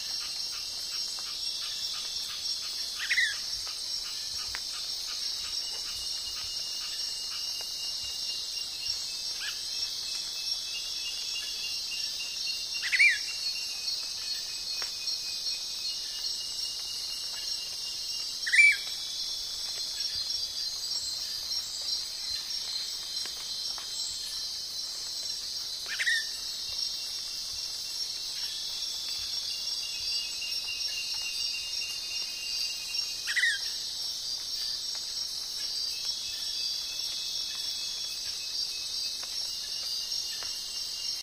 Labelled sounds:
Wallace's Owlet-nightjar (Aegotheles wallacii)
- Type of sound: call